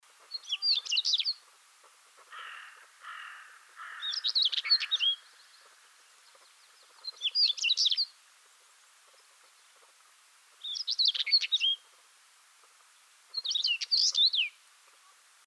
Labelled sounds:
Siberian Stonechat (Saxicola maurus)
- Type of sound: song
- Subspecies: maurus
- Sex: male
- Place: Erdene, Ulaanbaatar (approx location), Mongolia
- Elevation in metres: 2000
- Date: 2019-05-21 06:40
- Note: [subspecies ID based on range] Based on location, this could potentially be Stejneger's. This is approximately where their ranges meet according to the XC map